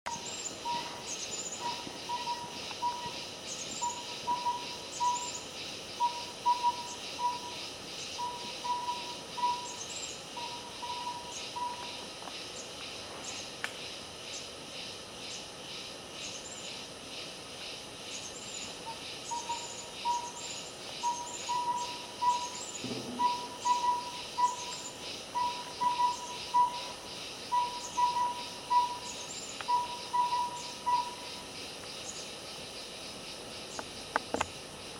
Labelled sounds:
Collared Owlet (Taenioptynx brodiei)
- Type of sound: call
- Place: Fraser's Hill (Telecom loop), Pahang, Malaysia
- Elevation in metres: 1300
- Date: 2018-04-04 16:00